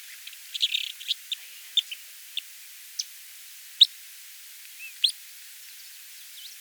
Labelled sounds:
Wilson's Plover (Charadrius wilsonia)
- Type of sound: call
- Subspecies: beldingi
- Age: adult
- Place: Ahome, Sinaloa, Mexico
- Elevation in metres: 20
- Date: 2020-06-04 07:00